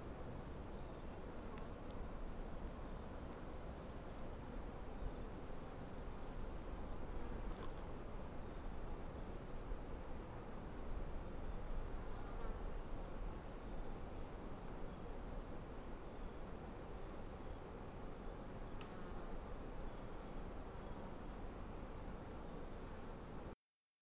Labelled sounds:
Pygmy Cupwing (Pnoepyga pusilla)
- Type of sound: song